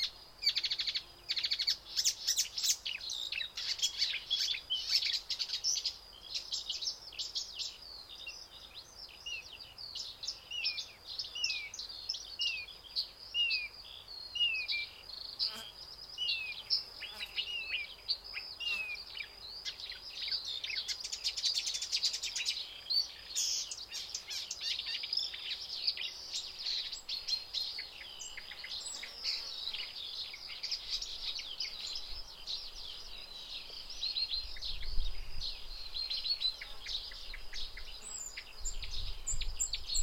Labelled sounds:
Marsh Warbler (Acrocephalus palustris)
- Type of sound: song